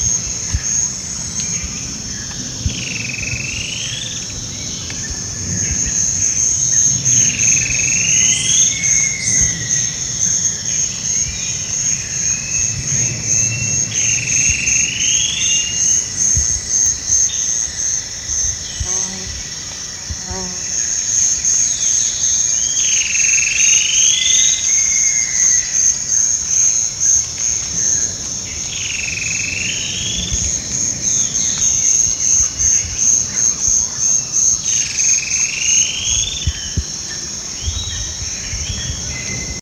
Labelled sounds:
Spot-throated Woodcreeper (Certhiasomus stictolaemus)
- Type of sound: song
- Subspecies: secundus
- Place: Orellana: 'Maxus' road km 37 (27 km SSE Pompeya), Ecuador
- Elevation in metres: 250
- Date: 1994-10-28 06:30